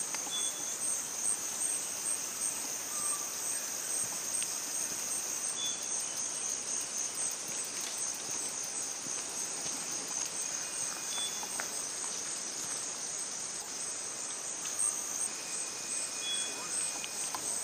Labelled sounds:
Fiery-capped Manakin (Machaeropterus pyrocephalus)
- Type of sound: call
- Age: adult
- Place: Linha C-30, Canutama, AM, Brazil
- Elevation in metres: 90
- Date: 2023-08-06 10:31
- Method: in the hand